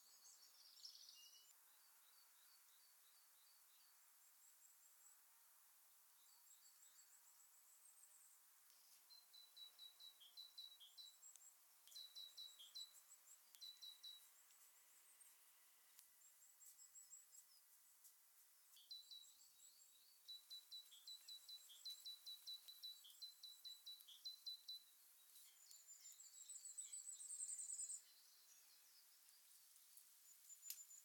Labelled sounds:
Common Firecrest (Regulus ignicapilla)